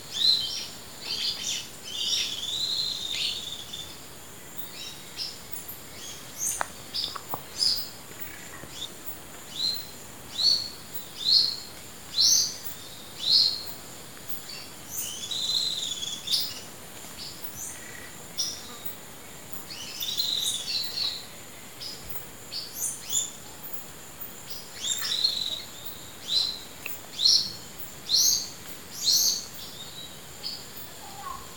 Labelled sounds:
Orange-eyed Flatbill (Tolmomyias traylori)